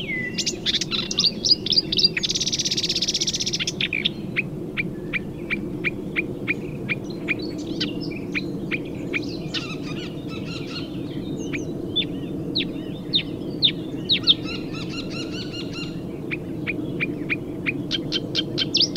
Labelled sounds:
Marsh Warbler (Acrocephalus palustris)
- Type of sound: song